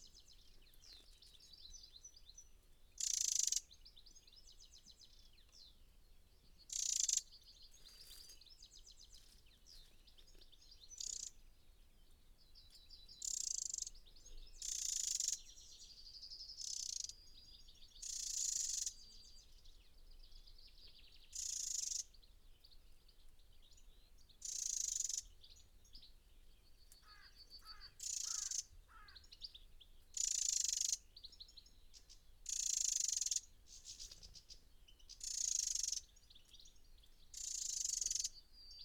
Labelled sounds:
Eurasian Wren (Troglodytes troglodytes)
- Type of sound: call